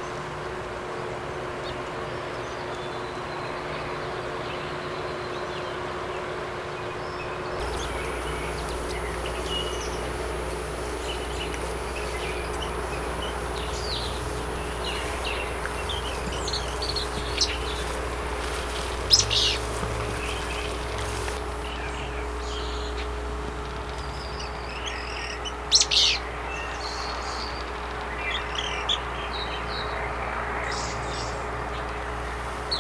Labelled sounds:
Willow Flycatcher (Empidonax traillii)